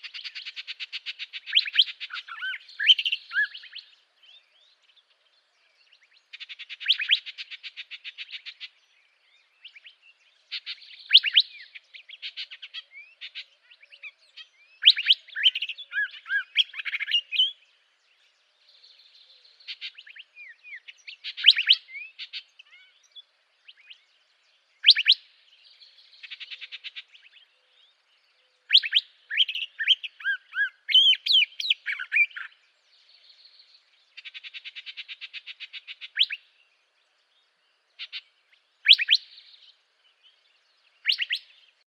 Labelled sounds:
Curve-billed Thrasher (Toxostoma curvirostre)